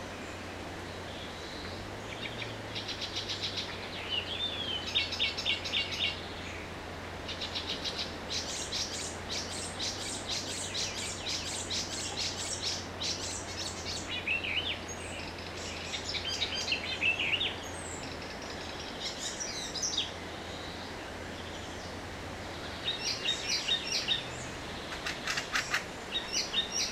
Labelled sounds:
Icterine Warbler (Hippolais icterina)